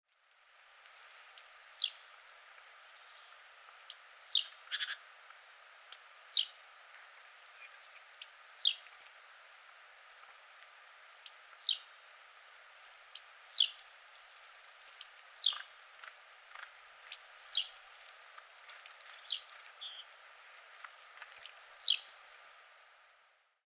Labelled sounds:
Great Tit (Parus major)
- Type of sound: call
- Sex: male
- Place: Gmina Janowo (near Szemplino Czarne), Nidzica County, Warmian-Masurian Voivodeship, Poland
- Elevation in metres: 170
- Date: 2014-03-08 13:00